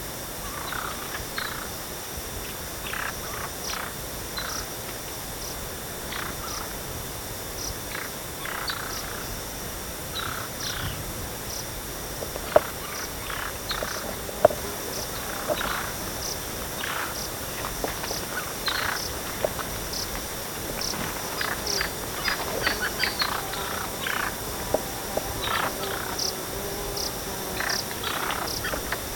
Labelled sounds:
Ashy-headed Laughingthrush (Argya cinereifrons)
- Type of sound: call